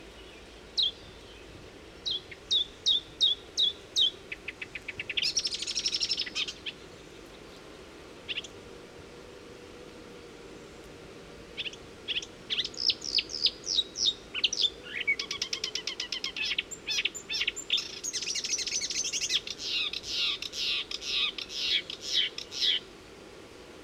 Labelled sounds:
Marsh Warbler (Acrocephalus palustris)
- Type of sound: song
- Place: Lillemer, Ille-et-Vilaine, Bretagne, France
- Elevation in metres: 0
- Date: 2021-05-27 18:00